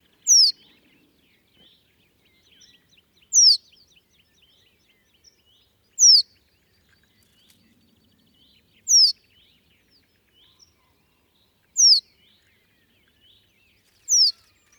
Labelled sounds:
Common Reed Bunting (Emberiza schoeniclus)
- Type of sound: call
- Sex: female
- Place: Harwood Forest, Northumberland, England, United Kingdom
- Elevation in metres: 280
- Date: 2015-06-08 21:00
- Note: call, perched, anxiety near nest